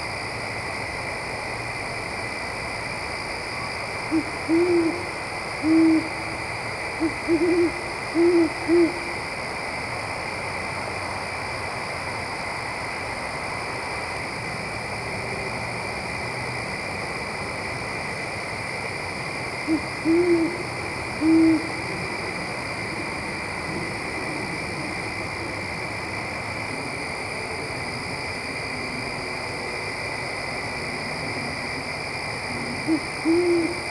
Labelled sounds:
Great Horned Owl (Bubo virginianus)
- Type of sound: call